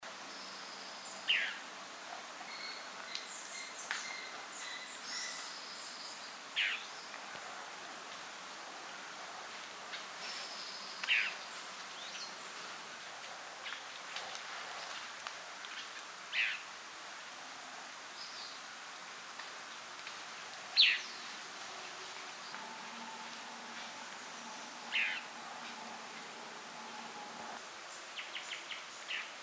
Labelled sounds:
Three-striped Flycatcher (Conopias trivirgatus)
- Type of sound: call
- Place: Rio Vermelho, Barra do Una, São Sebastião, São Paulo, Brazil
- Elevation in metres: 10
- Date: 2004-08-16 9:45
- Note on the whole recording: DCB 477-24